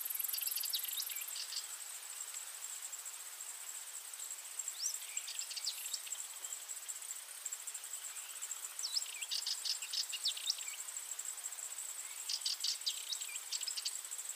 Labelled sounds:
Sardinian Warbler (Curruca melanocephala)